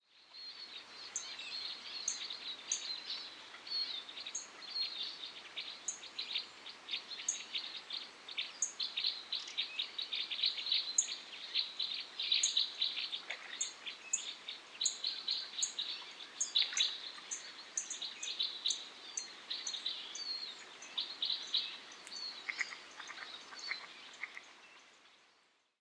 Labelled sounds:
Rustic Bunting (Emberiza rustica)
- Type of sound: call
- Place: Sönnerstgrundet, Umeå, Västerbottens län, Sweden
- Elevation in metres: 0
- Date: 2021-08-28 05:00